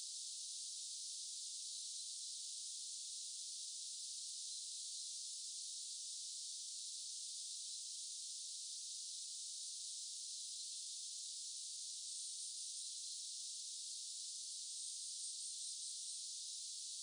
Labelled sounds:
Goldcrest (Regulus regulus)
- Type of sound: call